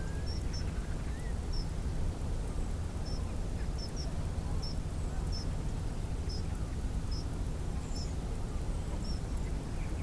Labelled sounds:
Dunnock (Prunella modularis)
- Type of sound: call
- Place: Strandcamping Groede, camping in Zeeland direct aan zee (near Groede), Sluis, Zeeland, Netherlands
- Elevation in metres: 0
- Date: 2020-10-17 08:11
- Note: De opname is niet aangepast. Biotoop bestaat uit velden omzoomd door struiken en bomen om beschutting te bieden, omgeven door: oevers en rietmoerassen, zoet open water, schorren, slikken, duinlandschap en zeekust